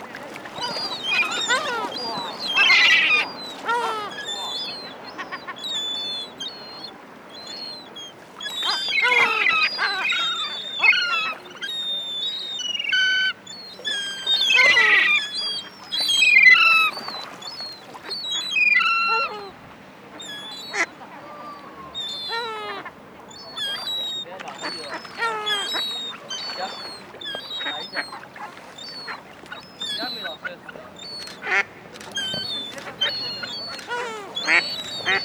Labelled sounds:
Lesser Black-backed Gull (Larus fuscus)
- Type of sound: alarm call, call, flight call
- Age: adult, juvenile
- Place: Reykjavík, Capital Region, Iceland
- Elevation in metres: 40
- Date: 2018-08-17 07:30